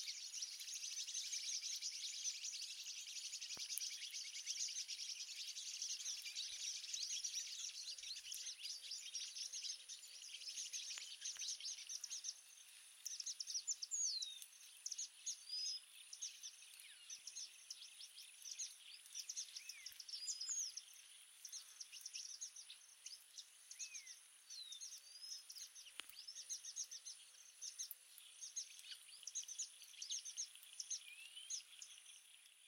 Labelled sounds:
Orange-cheeked Waxbill (Estrilda melpoda)